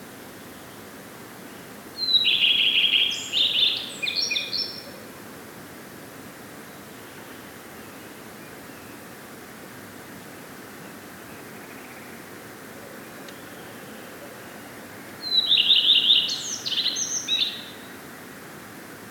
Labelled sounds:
Common Redstart (Phoenicurus phoenicurus)
- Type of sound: song